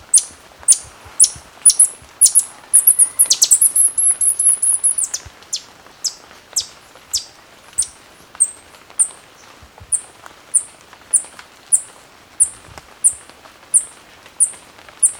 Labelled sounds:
Common Bush Tanager (Chlorospingus flavopectus)
- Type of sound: song